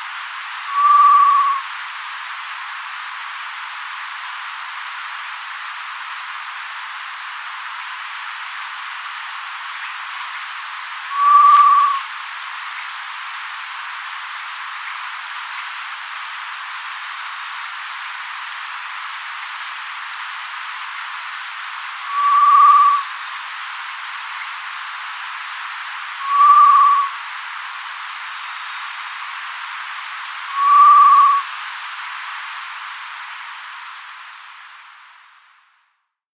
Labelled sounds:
Grey Tinamou (Tinamus tao)
- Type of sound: call